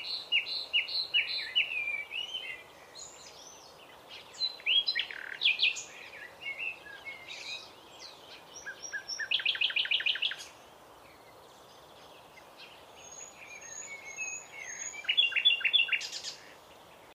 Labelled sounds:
Common Nightingale (Luscinia megarhynchos)
- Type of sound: song